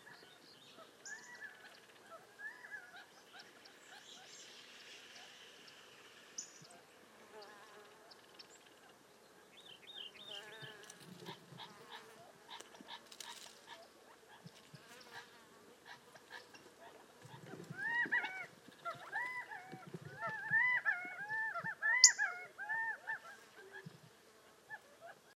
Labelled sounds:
Gambel's Quail (Callipepla gambelii)
- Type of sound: call